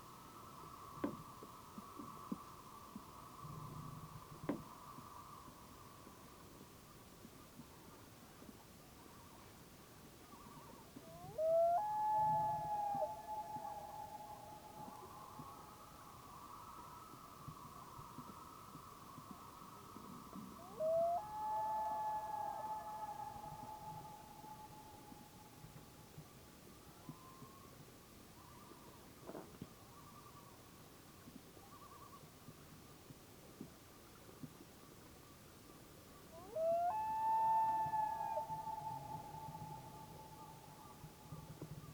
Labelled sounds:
Common Loon (Gavia immer)